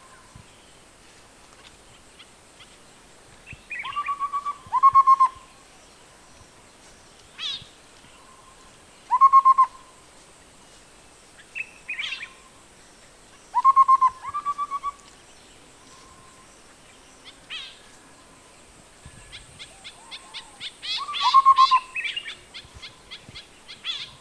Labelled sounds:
White-browed Scimitar Babbler (Pomatorhinus schisticeps)